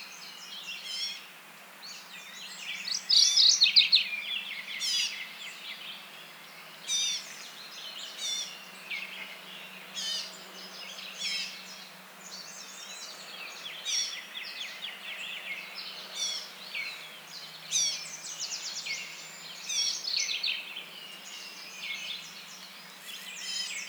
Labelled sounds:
Mourning Warbler (Geothlypis philadelphia)